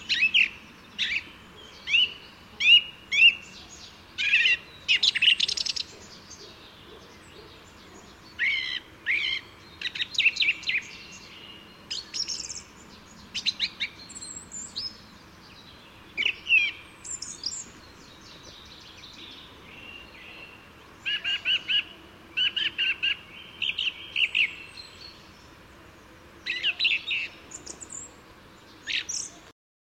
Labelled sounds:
Song Thrush (Turdus philomelos)
- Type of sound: song